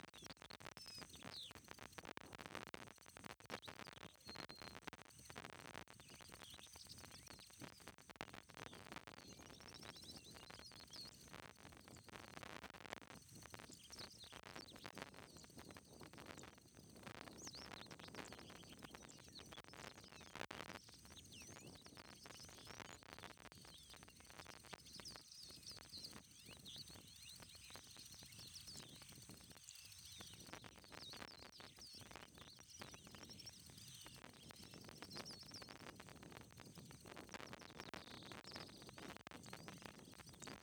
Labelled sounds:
Sykes's Lark (Galerida deva)
- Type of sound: song